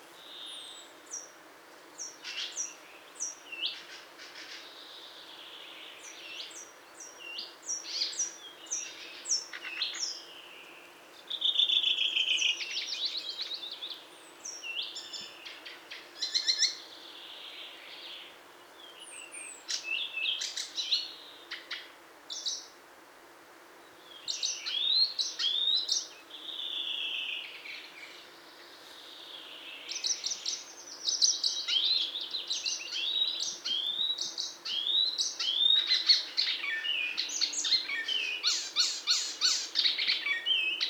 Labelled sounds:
Icterine Warbler (Hippolais icterina)
- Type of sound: song